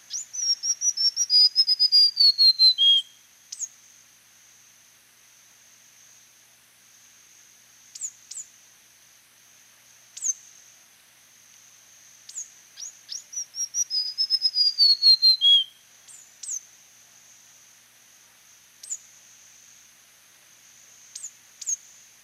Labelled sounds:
White-rimmed Warbler (Myiothlypis leucoblephara)